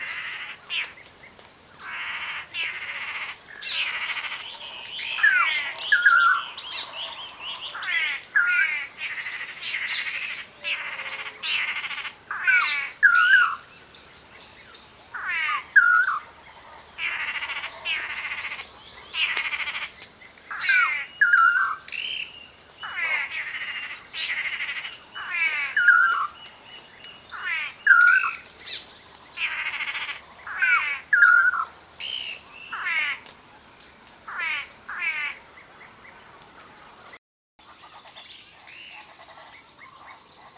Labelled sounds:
Lance-tailed Manakin (Chiroxiphia lanceolata)